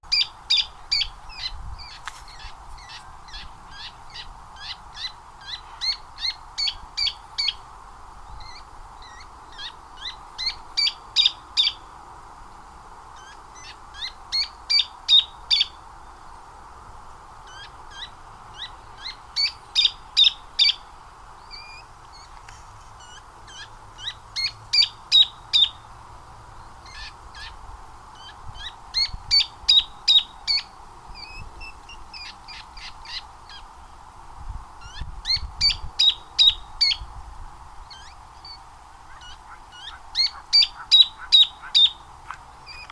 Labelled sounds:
Freckle-breasted Thornbird (Phacellodomus striaticollis)
- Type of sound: song
- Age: adult
- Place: Quitéria, Rio Grande, Rio Grande do Sul, Brazil
- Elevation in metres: 0
- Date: 2023-06-03 9:58